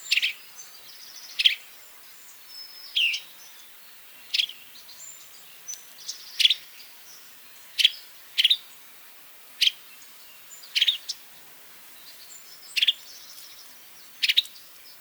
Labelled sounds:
Western Tanager (Piranga ludoviciana)
- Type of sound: call